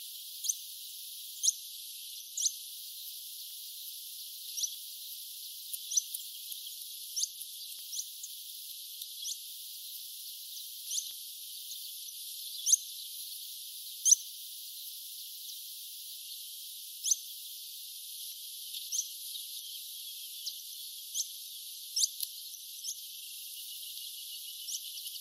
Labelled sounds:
Sharp-billed Canastero (Asthenes pyrrholeuca)
- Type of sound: call
- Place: Miramar, San Justo Department, Córdoba Province, Argentina
- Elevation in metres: 70
- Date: 2023-08-03 11:00